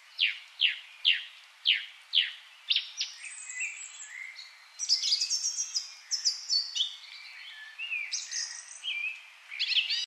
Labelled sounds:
Song Thrush (Turdus philomelos)
- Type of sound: song